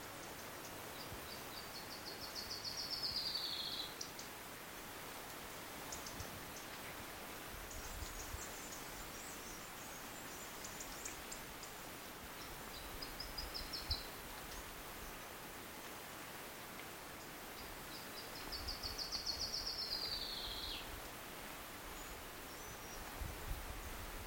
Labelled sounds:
Black-crested Warbler (Myiothlypis nigrocristata)
- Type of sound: song
- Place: Sonsón, Antioquia, Vereda San Francisco, Cerro de las Palomas, Páramo de Sonsón, Colombia
- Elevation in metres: 3000
- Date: 2010-01-04 07:19
- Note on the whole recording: Ref: Tape OHM065A 1415. Secondary forest. Natural vocalization. Distance to mic: 15m